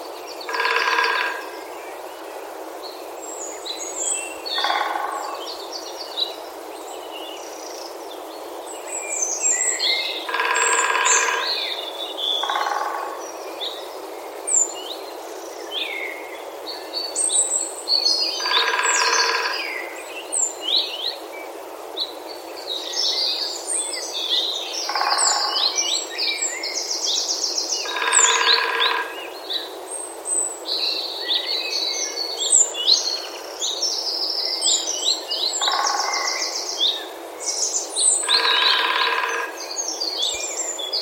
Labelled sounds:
Lesser Spotted Woodpecker (Dryobates minor)
- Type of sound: drumming
- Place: Mölndal, Mölndal Municipality, Västra Götaland County, Sweden
- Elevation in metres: 80
- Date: 2023-04-05 06:25